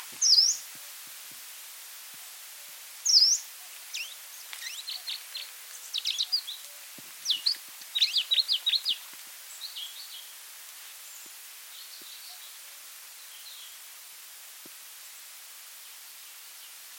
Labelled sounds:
Yellow-browed Warbler (Phylloscopus inornatus)
- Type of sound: call
- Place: Batshireet, Khentii, Mongolia
- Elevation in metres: 1100
- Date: 2016-06-08 18:00